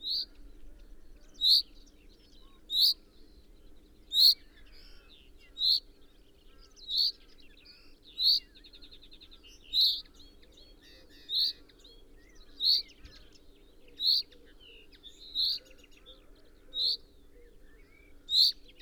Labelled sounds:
Common Chaffinch (Fringilla coelebs)
- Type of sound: call
- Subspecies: coelebs
- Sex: male
- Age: adult
- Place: Ryedale District (near Helperthorpe), North Yorkshire, England, United Kingdom
- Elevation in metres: 80
- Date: 2022-05-28 06:07